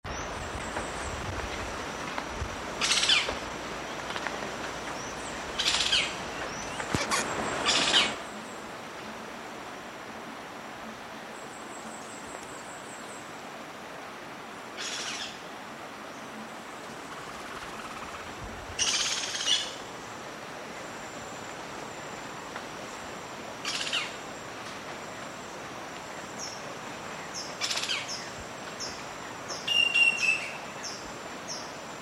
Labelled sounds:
Cinnamon Woodpecker (Celeus loricatus)
- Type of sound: call?
- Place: RNA El Paujil, Serrania de las Quinchas, Santander, Colombia
- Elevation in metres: 180
- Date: 2007-04-22